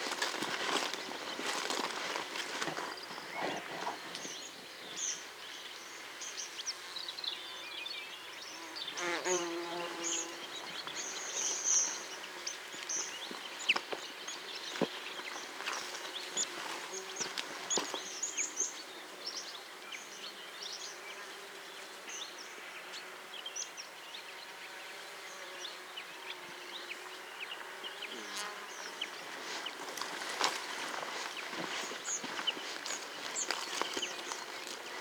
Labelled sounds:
Tree Pipit (Anthus trivialis)
- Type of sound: flight call